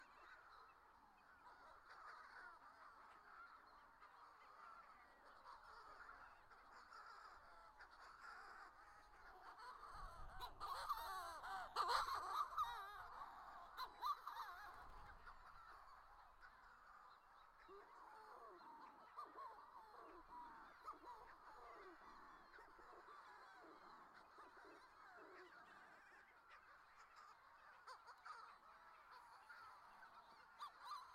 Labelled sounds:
Manx Shearwater (Puffinus puffinus)
- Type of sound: call
- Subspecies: puffinus
- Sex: female, male
- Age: adult
- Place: Isle of Rum, Scotland, United Kingdom
- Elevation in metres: 650
- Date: 2021-07-11 00:50
- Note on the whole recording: Calls of birds in the mountain top colony of Hallival on the Isle of Rum